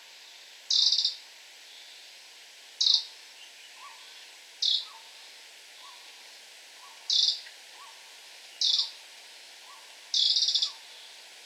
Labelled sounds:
Little Pied Flycatcher (Ficedula westermanni)